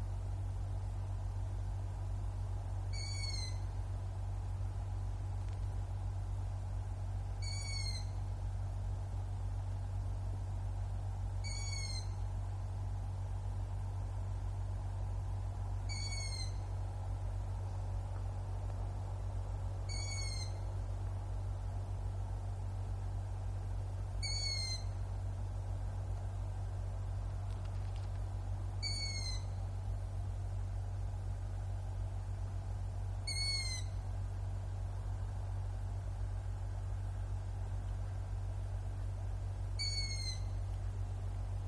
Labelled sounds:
Long-eared Owl (Asio otus)
- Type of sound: begging call